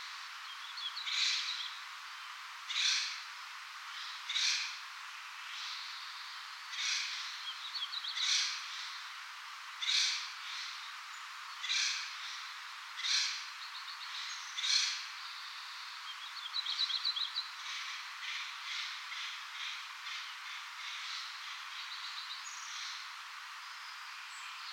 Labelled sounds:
Acorn Woodpecker (Melanerpes formicivorus)
- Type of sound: call